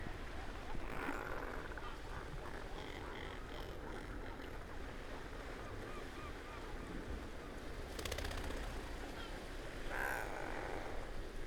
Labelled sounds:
Razorbill (Alca torda)
- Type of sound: call
- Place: Marloes and St. Brides, Pembrokeshire, Wales, United Kingdom
- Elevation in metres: 10
- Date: 2016-05-16 17:51